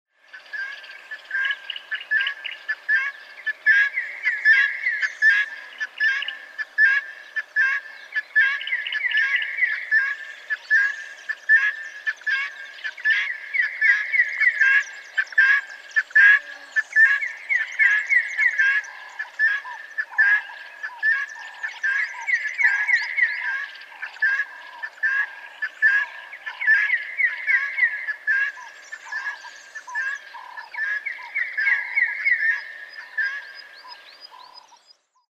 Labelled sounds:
Helmeted Guineafowl (Numida meleagris)
- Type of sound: song
- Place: Bontebok National Park, Swellendam, Western Cape, South Africa
- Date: 2017-09-29 09:00